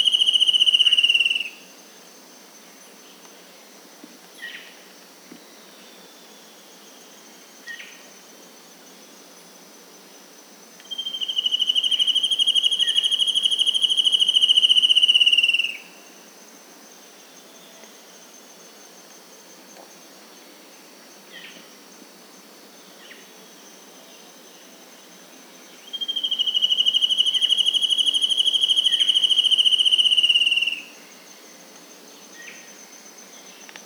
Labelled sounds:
Spot-backed Antshrike (Hypoedaleus guttatus)
- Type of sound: song